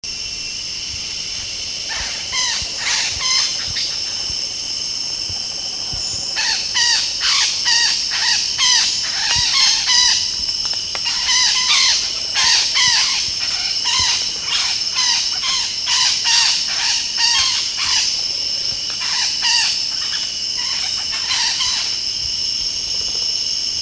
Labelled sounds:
Long-tailed Parakeet (Psittacula longicauda)
- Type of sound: call
- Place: Pasoh Forest Reserve, Negeri Sembilan, Malaysia
- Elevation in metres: 90
- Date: 1986-02-07 09:30